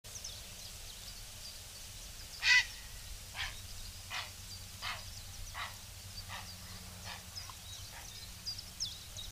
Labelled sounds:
Grey Heron (Ardea cinerea)
- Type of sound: flight call
- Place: brazo del este, sevilla, andalucía, Spain
- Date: 2016-01-22